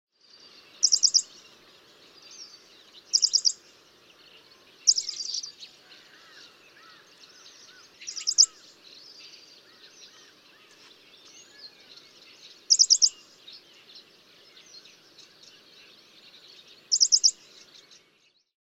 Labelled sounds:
Grey-breasted Prinia (Prinia hodgsonii)